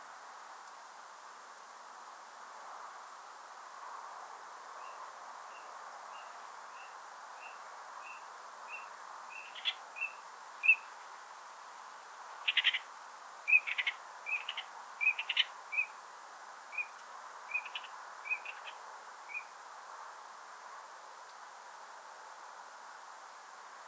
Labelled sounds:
Eurasian Teal (Anas crecca)
- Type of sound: flight call, nocturnal flight call
- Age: adult
- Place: Ida Gerhard, Netherlands
- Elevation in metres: 10
- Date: 2022-04-03 21:30
- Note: two different flight calls